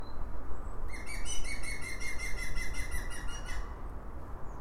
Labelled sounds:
European Green Woodpecker (Picus viridis)
- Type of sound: call
- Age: adult
- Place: Great Britain (near Water End), Hertfordshire, England, United Kingdom
- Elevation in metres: 100
- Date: 2022-03-30 06:30